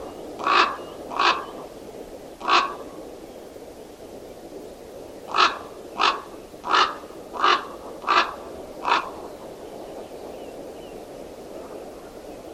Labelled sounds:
Northern Raven (Corvus corax)
- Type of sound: call